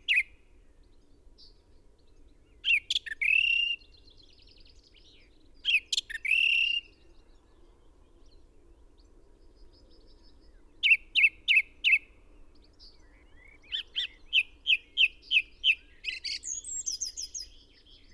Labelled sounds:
Song Thrush (Turdus philomelos)
- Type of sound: song